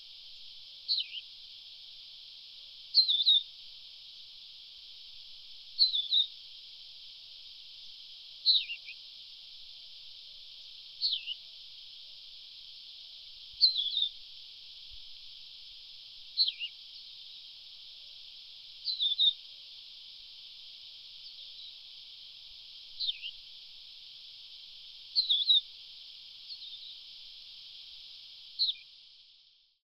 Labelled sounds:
Grey-crowned Yellowthroat (Geothlypis poliocephala)
- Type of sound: call